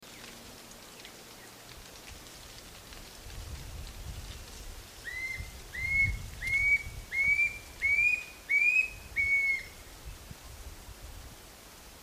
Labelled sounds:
Grey-hooded Attila (Attila rufus)
- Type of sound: song
- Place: Viçosa, Minas Gerais, Brazil
- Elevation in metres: 800
- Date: 2012-09-01 08:30